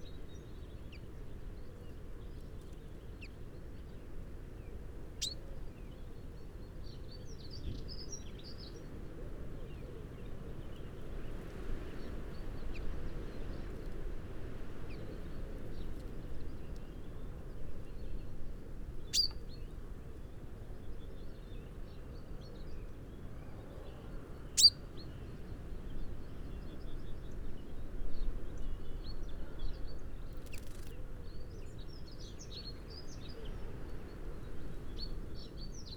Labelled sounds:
Common Chaffinch (Fringilla coelebs)
- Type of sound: call